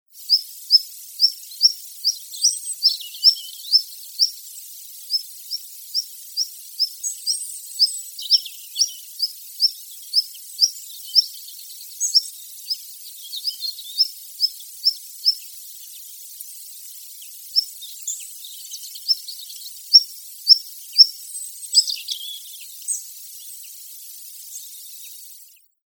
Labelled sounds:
Black Redstart (Phoenicurus ochruros)
- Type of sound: alarm call
- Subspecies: gibraltariensis
- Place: Kupinovik Unesco Heritage site, Stari Grad, Hvar, Croatia
- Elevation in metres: 60
- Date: 2010-10-27 9:30